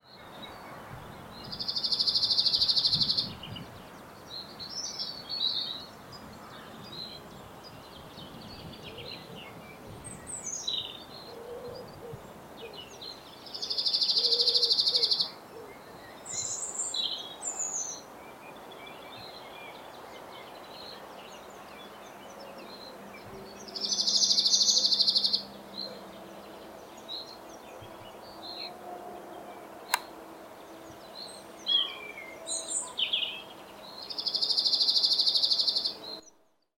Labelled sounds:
Cirl Bunting (Emberiza cirlus)
- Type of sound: song
- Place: Guerlédan, Côtes-d'Armor, Bretagne, France
- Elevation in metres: 130
- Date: 2021-04-22 09:30